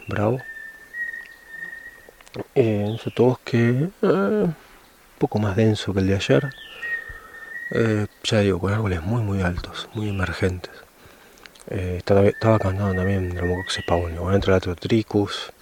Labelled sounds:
Pheasant Cuckoo (Dromococcyx phasianellus)
- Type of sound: song